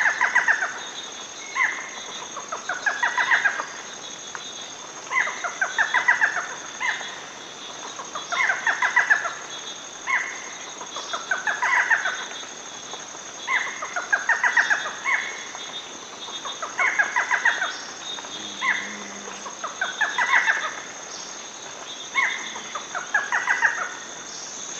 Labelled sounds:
Plumbeous Forest Falcon (Micrastur plumbeus)